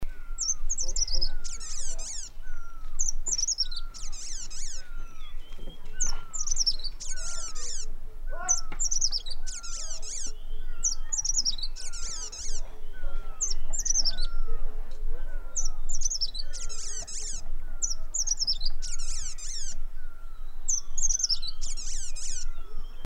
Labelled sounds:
Grey-sided Bush Warbler (Cettia brunnifrons)
- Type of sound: song
- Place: Eaglenest Wildlife Sanctuary, Arunachal Pradesh, India
- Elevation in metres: 2150
- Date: 2011-04-22 17:50